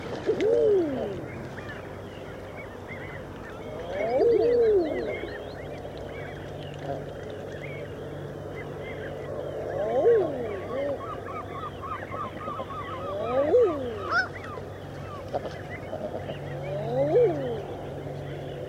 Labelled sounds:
Common Eider (Somateria mollissima)
- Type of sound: song
- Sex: female, male
- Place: Tromsø, Troms, Norway
- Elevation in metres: 20
- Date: 2013-06-04 10:30